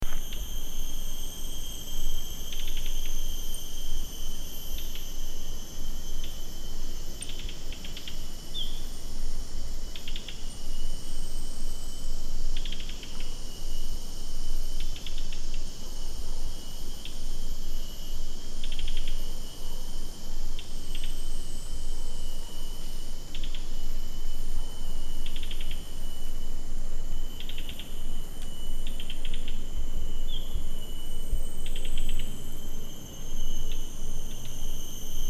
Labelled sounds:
Green-backed Flycatcher (Ficedula elisae)
- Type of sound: call
- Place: Forest Research Institute Malaysia FRIM, Malaysia
- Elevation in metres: 150
- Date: 2011-04-02 17:00
- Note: ID 95%. A female Green-backed Flycatcher F. elisae was present in subcanopy where calling was coming from but not actually seen making the calls